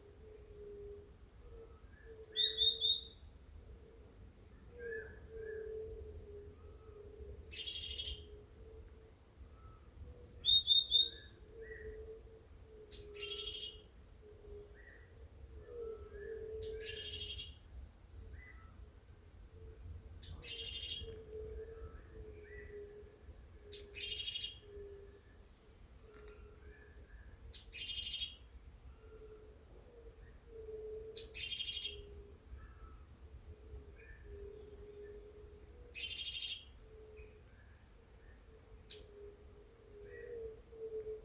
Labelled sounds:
Green-chinned Euphonia (Euphonia chalybea)
- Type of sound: song